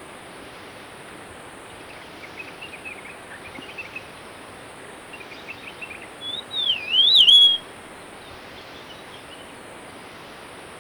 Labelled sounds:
Sunda Bush Warbler (Horornis vulcanius)
- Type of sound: song